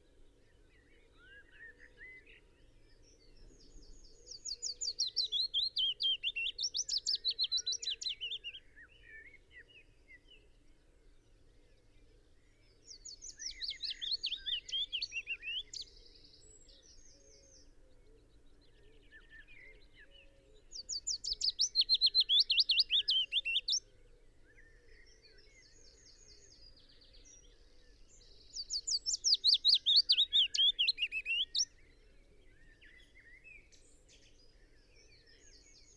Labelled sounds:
Willow Warbler (Phylloscopus trochilus)
- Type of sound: song